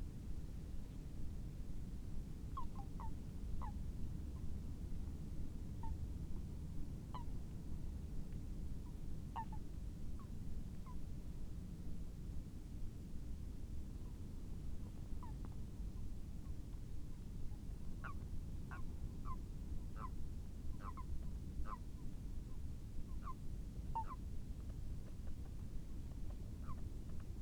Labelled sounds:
Common Toad (Bufo bufo)
- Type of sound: advertisement call